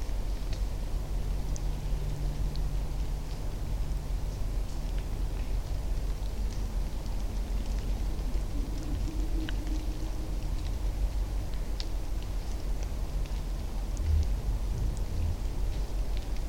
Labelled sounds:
Ural Owl (Strix uralensis)
- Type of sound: song